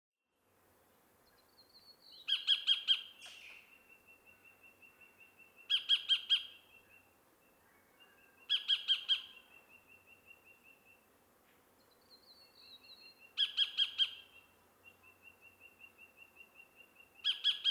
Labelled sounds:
Sacred Kingfisher (Todiramphus sanctus)
- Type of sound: song
- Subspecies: sanctus
- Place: Goldie, Macedon Ranges Shire, Victoria, Australia
- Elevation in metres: 550
- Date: 2020-11-25 08:10